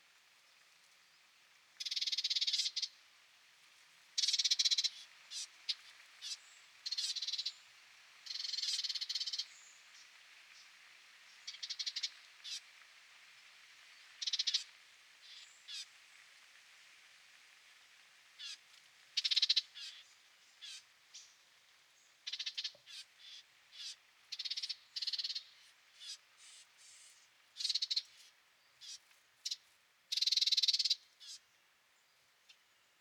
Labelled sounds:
Melodious Warbler (Hippolais polyglotta)
- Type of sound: alarm call, begging call
- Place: Arrondissement de Montbard (near Chassey), Côte-d'Or, Bourgogne-Franche-Comté, France
- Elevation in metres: 340
- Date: 2023-07-31 08:00